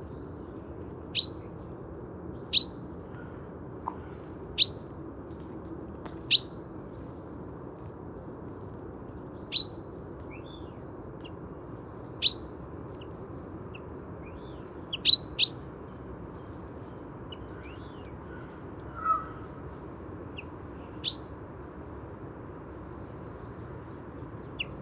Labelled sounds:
Common Chaffinch (Fringilla coelebs)
- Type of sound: call